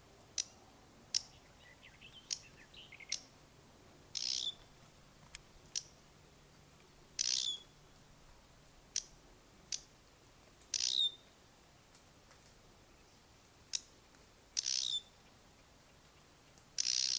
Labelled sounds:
Blyth's Reed Warbler (Acrocephalus dumetorum)
- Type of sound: alarm call